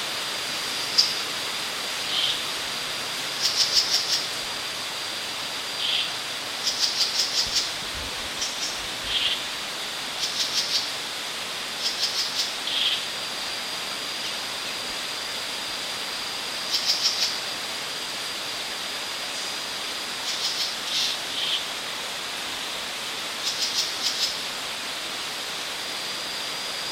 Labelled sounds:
Grey-cheeked Tit-Babbler (Mixornis flavicollis)
- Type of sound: call